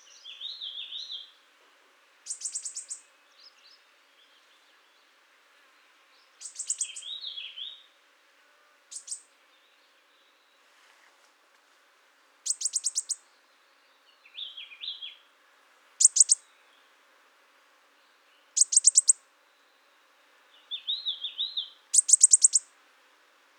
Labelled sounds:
Mrs. Gould's Sunbird (Aethopyga gouldiae)
- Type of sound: call